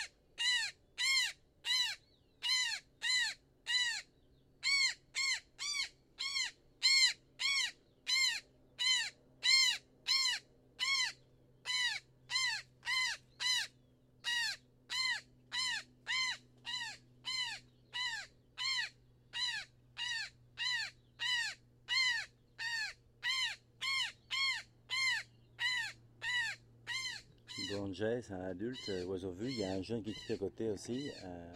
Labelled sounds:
Brown Jay (Psilorhinus morio)
- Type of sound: call